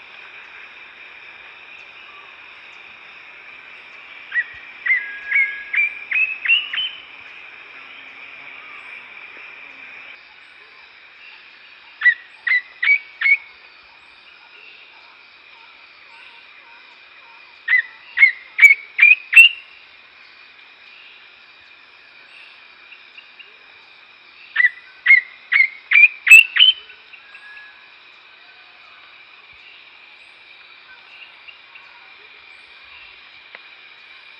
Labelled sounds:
Black Antbird (Cercomacroides serva)